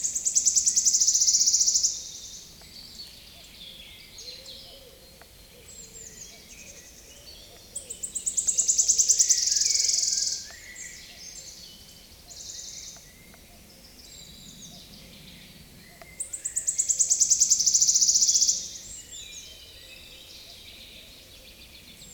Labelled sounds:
Wood Warbler (Phylloscopus sibilatrix)
- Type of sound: song